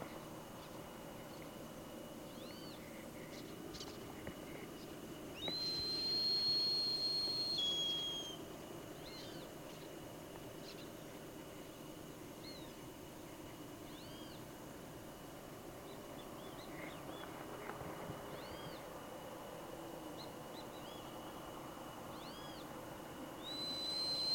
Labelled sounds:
Great Black Hawk (Buteogallus urubitinga)
- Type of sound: call